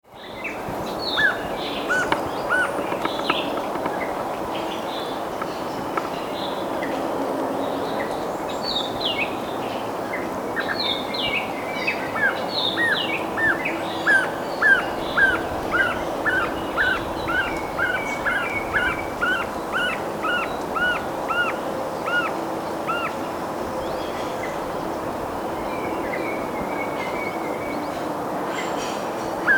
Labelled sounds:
Abyssinian Scimitarbill (Rhinopomastus minor)
- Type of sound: song
- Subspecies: cabanisi
- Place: Swara Acacia Camp, Athi River, Kenya
- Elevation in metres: 1600
- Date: 2017-04-01 10:00
- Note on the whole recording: Repetitions from 0:50 onwards are the cleanest